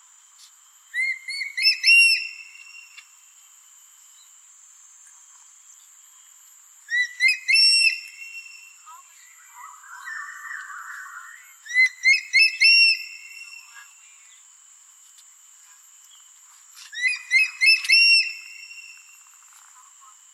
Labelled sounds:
Changeable Hawk-Eagle (Nisaetus cirrhatus)
- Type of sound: call